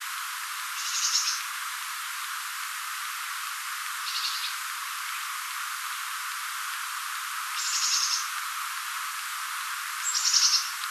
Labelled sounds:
Eurasian Blue Tit (Cyanistes caeruleus)
- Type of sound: call
- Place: Stadtwald Augsburg, WEST OF LANGES GERÄUMT, Germany
- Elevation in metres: 500
- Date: 2015-08-03 08:30